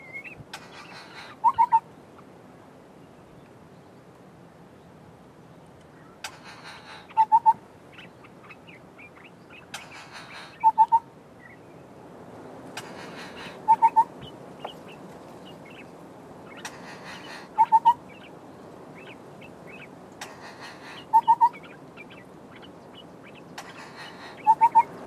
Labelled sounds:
Southern Boubou (Laniarius ferrugineus)
- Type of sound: call
- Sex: female, male
- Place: San Souci, Alexandria, Eastern Cape, South Africa
- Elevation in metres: 240
- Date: 2017-07-15 13:00
- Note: A duet between male and female heard coming from a thick bush on the roadside in winter